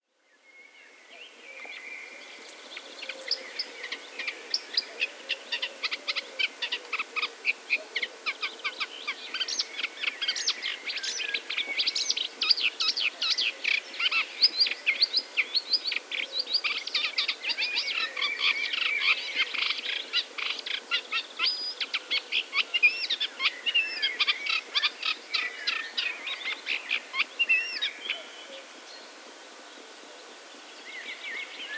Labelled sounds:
Eurasian Reed Warbler (Acrocephalus scirpaceus)
- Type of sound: song
- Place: Medvastö, Kirkkonummi, Finland
- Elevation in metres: 0
- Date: 2017-05-20 20:29